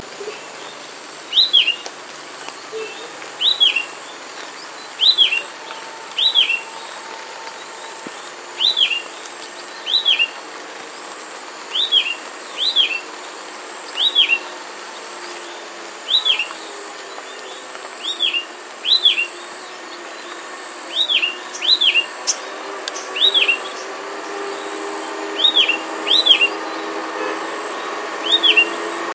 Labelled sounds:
Sumatran Babbler (Pellorneum buettikoferi)
- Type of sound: song
- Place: Kecamatan Semaka, Kabupaten Tanggamus, Lampung, Indonesia
- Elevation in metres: 800
- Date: 2009-02-28 10:00